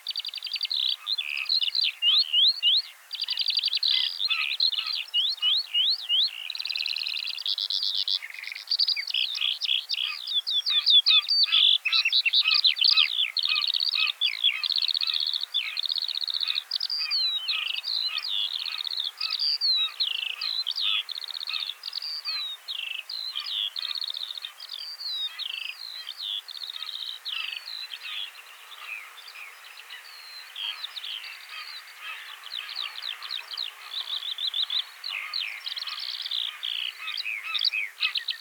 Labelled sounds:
Eurasian Skylark (Alauda arvensis)
- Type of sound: song